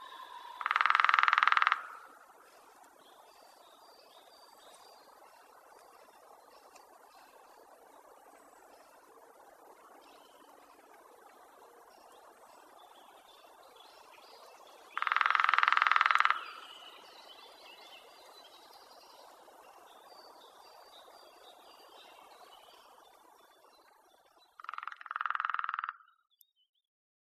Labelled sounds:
Lesser Spotted Woodpecker (Dryobates minor)
- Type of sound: drumming